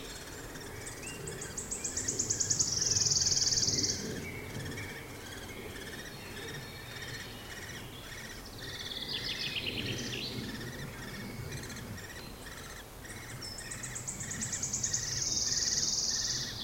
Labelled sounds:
Wood Warbler (Phylloscopus sibilatrix)
- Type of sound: song